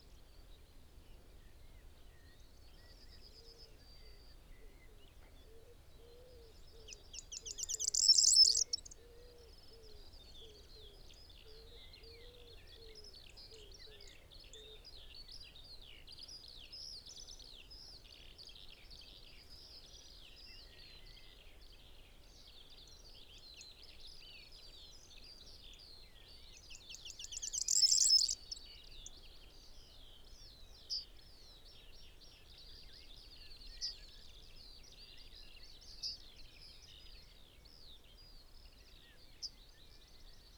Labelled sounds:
Corn Bunting (Emberiza calandra)
- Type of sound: song